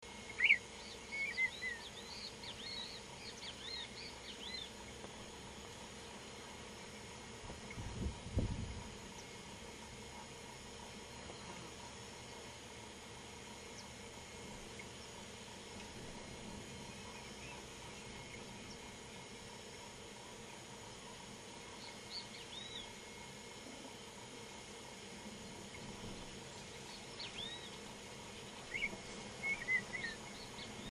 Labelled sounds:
Red-winged Tinamou (Rhynchotus rufescens)
- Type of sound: song
- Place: near Minas, Lavalleja, Uruguay
- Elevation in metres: 00
- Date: 2006-11-18 9:30